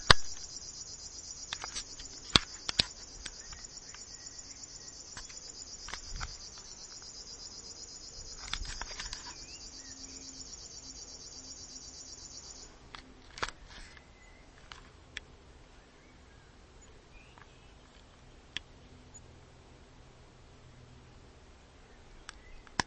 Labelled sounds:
River Warbler (Locustella fluviatilis)
- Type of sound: song
- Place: Płaza Dolna II. (near Płaza), Powiat chrzanowski, Małopolskie, Poland
- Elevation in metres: 340
- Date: 2019-06-09 16:31
- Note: singing from weeds in a meadow